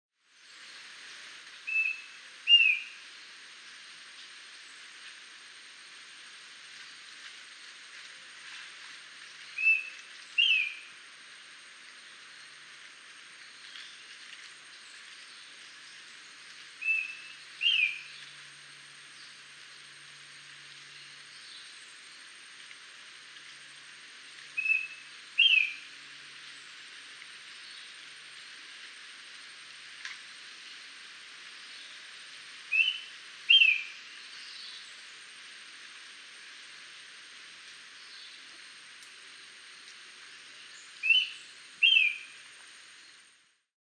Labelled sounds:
Chestnut-backed Antbird (Poliocrania exsul)
- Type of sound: song
- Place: Achiote road, Panama
- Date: 2015-03-07 09:00